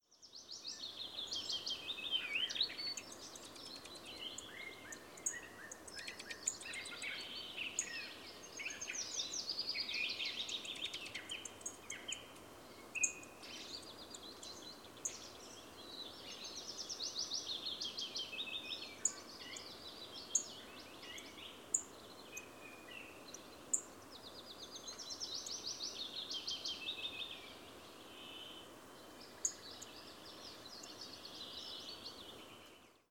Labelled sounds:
Rustic Bunting (Emberiza rustica)
- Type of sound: call
- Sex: female, male
- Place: Väster-Stormyran, Lycksele, Västerbottens, Sweden
- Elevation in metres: 460
- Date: 2020-05-26 07:00
- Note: Unattanded diurnal recording of two interacting Rustic Buntings at presumed nesting site. Most likely the male and female in the pair. Nesting should have begun by this time, juveniles normally are fledged around mid summer